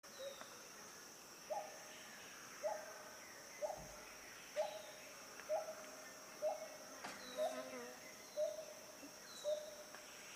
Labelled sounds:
Yellow-billed Barbet (Trachyphonus purpuratus)
- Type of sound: call
- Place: Serra Vamba, Quitexe, Uíge Province, Angola
- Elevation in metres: 850
- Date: 2019-09-29 10:00
- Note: Recorded in a selectively logged primary rainforest